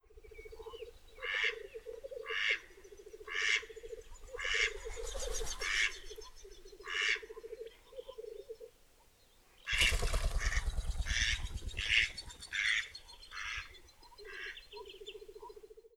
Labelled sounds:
Mallard (Anas platyrhynchos)
- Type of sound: call, flight call
- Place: Vithatten, Skellefteå, Västerbottens län, Sweden
- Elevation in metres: 320
- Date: 2019-05-20 06:00